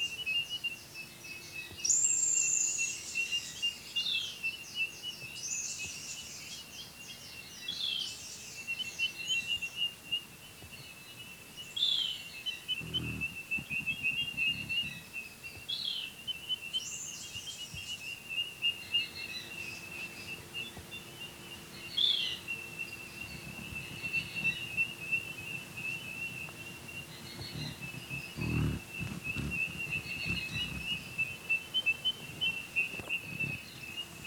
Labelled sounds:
Sierra Nevada Antpitta (Grallaria spatiator)